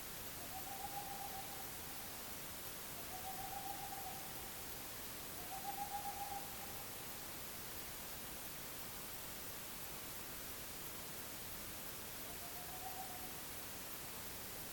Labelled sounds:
Boreal Owl (Aegolius funereus)